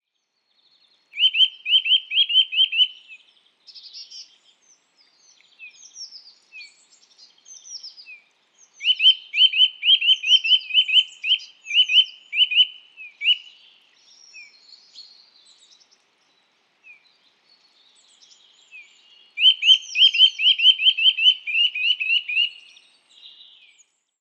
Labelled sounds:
Eurasian Nuthatch (Sitta europaea)
- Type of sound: call
- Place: Bådahällan, Umeå Municipality, Västerbotten County, Sweden
- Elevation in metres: 0
- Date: 2023-05-07 07:00